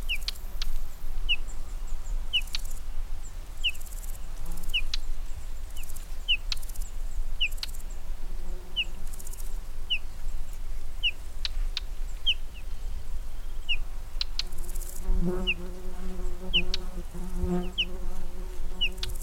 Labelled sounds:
Whinchat (Saxicola rubetra)
- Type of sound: alarm call